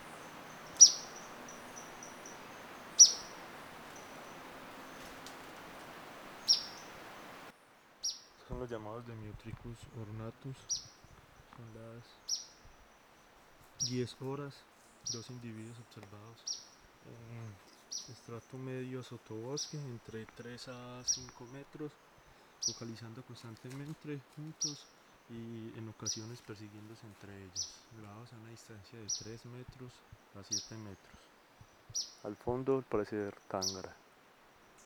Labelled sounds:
Ornate Flycatcher (Myiotriccus ornatus)
- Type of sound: song